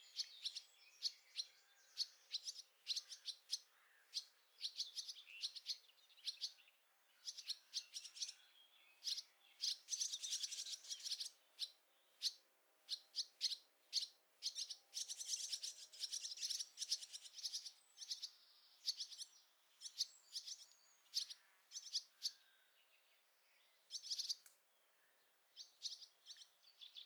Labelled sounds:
Barn Swallow (Hirundo rustica)
- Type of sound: begging call